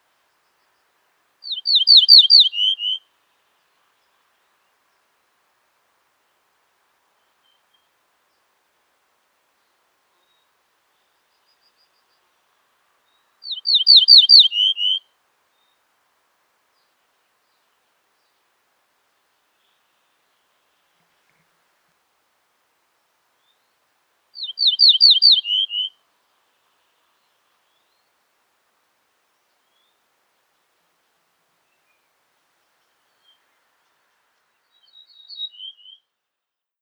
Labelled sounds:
Ortolan Bunting (Emberiza hortulana)
- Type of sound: song